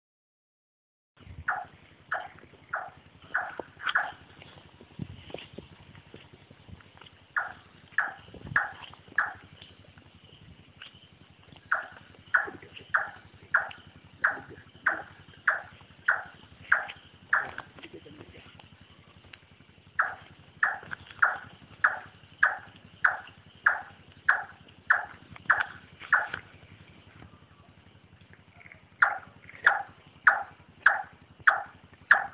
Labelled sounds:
Large-tailed Nightjar (Caprimulgus macrurus)
- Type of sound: call
- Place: South 24 Parganas, West Bengal, Sunderbans, India
- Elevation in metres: 10
- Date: 2013-02-27 22:00